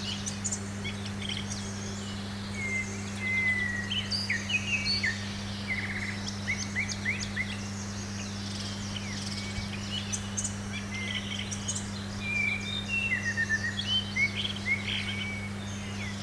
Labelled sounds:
White-throated Rock Thrush (Monticola gularis)
- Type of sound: song